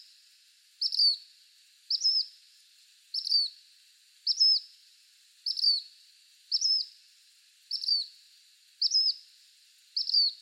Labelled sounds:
Black Phoebe (Sayornis nigricans)
- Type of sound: dawn song